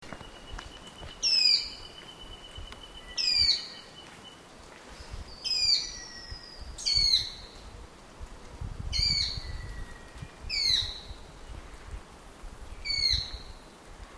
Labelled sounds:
Ruddy Woodcreeper (Dendrocincla homochroa)
- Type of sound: call
- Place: Parque Nacional La Muralla, Olancho, Honduras
- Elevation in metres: 900
- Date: 2018-07-18 13:30